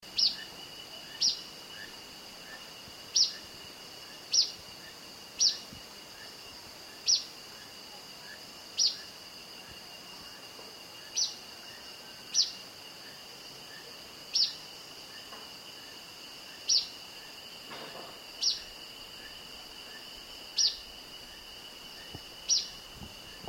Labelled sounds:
Yellow-bellied Flycatcher (Empidonax flaviventris)
- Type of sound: song
- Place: Estación Biológica UCA. Jinotega, Nicaragua
- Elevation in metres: 1200
- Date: 2014-11-19 16:00